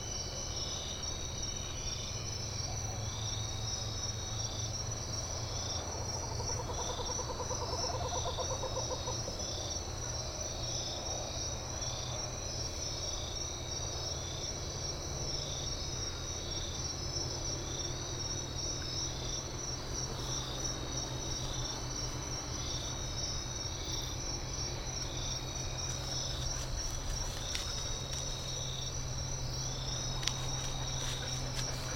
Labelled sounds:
Pacific Screech Owl (Megascops cooperi)
- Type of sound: song